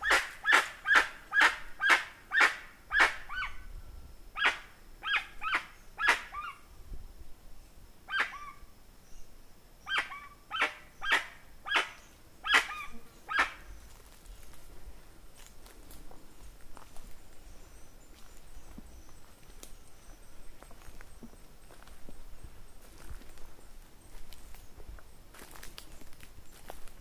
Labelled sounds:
Yungas Guan (Penelope bridgesi)
- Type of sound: song